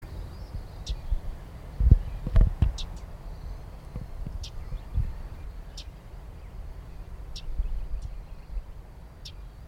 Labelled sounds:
Common Yellowthroat (Geothlypis trichas)
- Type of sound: call
- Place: Puerto Plata, Dominican Republic
- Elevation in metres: 60
- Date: 2015-01-22 09:00